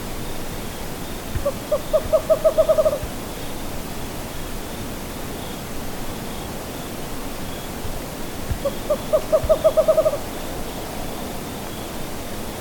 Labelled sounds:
Western Screech Owl (Megascops kennicottii)
- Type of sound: call